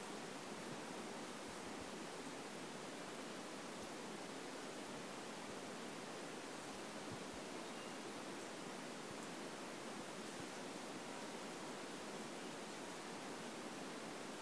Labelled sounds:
Slate-colored Solitaire (Myadestes unicolor)
- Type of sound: song